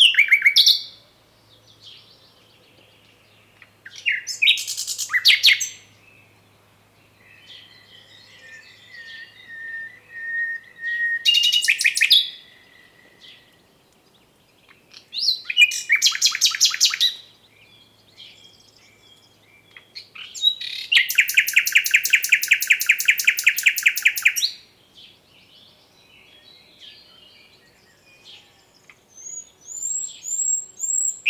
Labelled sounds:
Common Nightingale (Luscinia megarhynchos)
- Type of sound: song